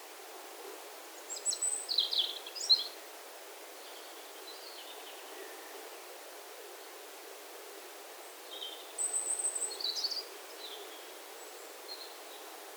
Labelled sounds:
European Robin (Erithacus rubecula)
- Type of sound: song